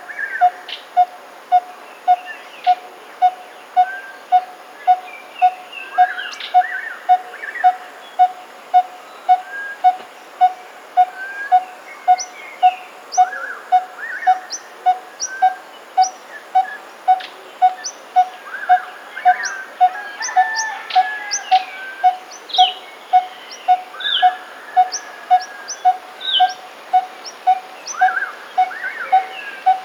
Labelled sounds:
Coppersmith Barbet (Psilopogon haemacephalus)
- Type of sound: song